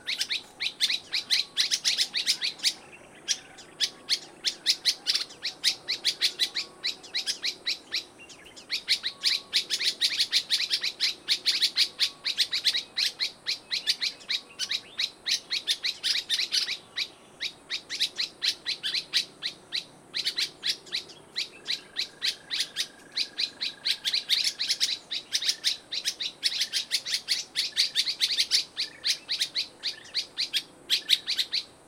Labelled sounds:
Common Bulbul (Pycnonotus barbatus)
- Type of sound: begging call, call
- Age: adult, juvenile
- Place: Kataba1 (near Diannah), Bignona, Région de Ziguinchor, Senegal
- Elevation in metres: 10
- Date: 2023-12-09 17:00
- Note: Not edited record. 1 ou 2 young birds calling for food. Probably also some calls from adults